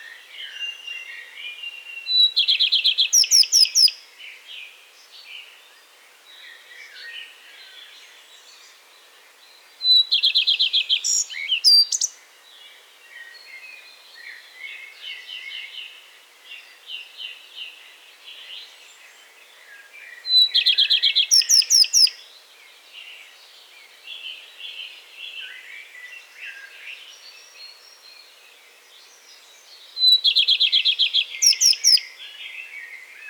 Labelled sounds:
Common Redstart (Phoenicurus phoenicurus)
- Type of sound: song